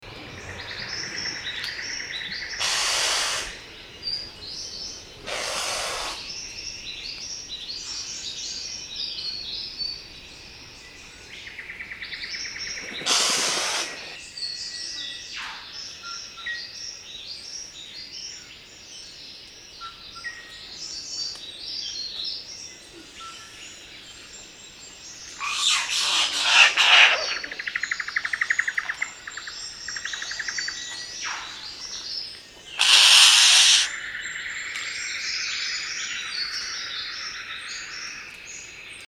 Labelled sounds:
Satin Bowerbird (Ptilonorhynchus violaceus)
- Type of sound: call
- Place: O'Reilly's Rainforest Retreat, Lamington National Park, Queensland, Australia
- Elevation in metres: 900
- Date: 2016-01-04 14:00
- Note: various calls from a female-plumaged bird perched hidden in a tall, dense tree near the parking area to the lodge